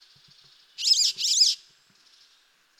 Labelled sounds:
Dwarf Jay (Cyanolyca nanus)
- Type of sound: call
- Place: Oax, Mex, arroyo Guacamayas, Mexico
- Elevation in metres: 2700
- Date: 2021-06-22 08:30